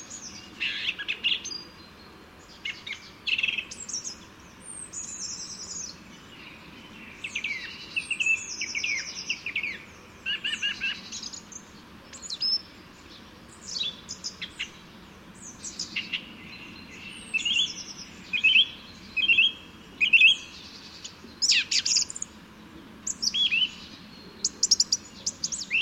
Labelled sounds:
Song Thrush (Turdus philomelos)
- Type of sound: song